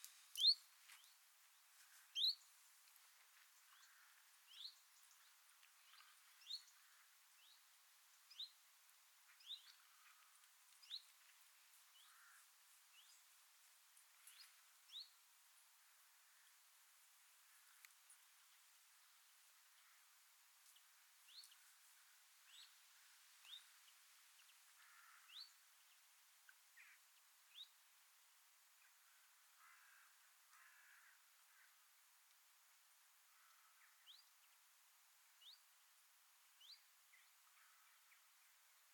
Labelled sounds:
Common Chiffchaff (Phylloscopus collybita)
- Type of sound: call
- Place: Great Britain (near Reach), Cambridgeshire, England, United Kingdom
- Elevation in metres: 0
- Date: 2020-09-17 09:06
- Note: High level pass applied Call and distant response from a second Chiffchaff